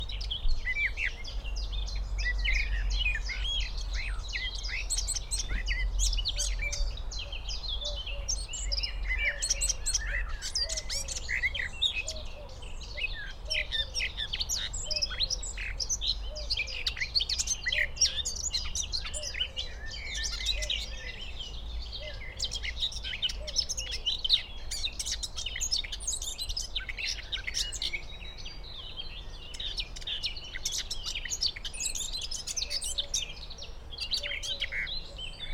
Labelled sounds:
Eurasian Blackcap (Sylvia atricapilla)
- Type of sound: song
- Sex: male
- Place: Bernissart, Hainaut, Wallonie, Belgium
- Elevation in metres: 30
- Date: 2020-05-29 10:00
- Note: same bird as XC573582 ? Seduction song ? EM172 + ZOOM H5 (Sound Trap)